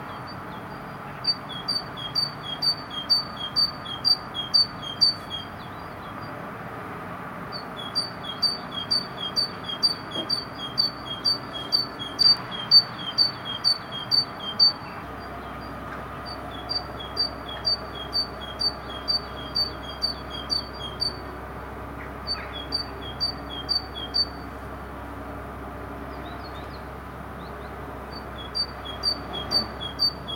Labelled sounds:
Great Tit (Parus major)
- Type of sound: song
- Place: Arnhem, Arnhem, Gelderland, Netherlands
- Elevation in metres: 10
- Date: 2015-02-13 08:00